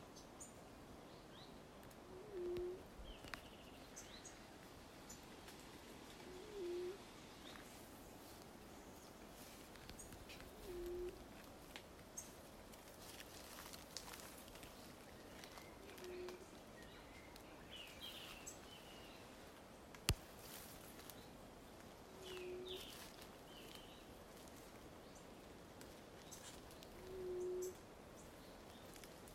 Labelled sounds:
Ruddy Quail-Dove (Geotrygon montana)
- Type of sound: call